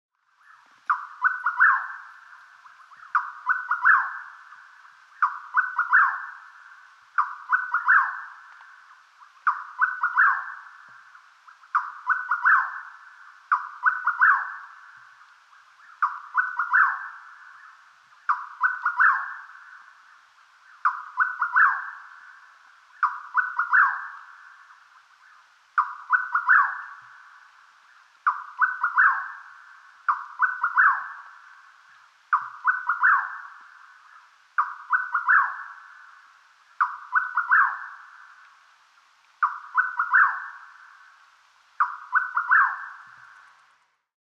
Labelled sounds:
Rufous Nightjar (Antrostomus rufus)
- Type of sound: song
- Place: Santa Laura pass, Salta, Argentina
- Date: 2013-10-16 05:30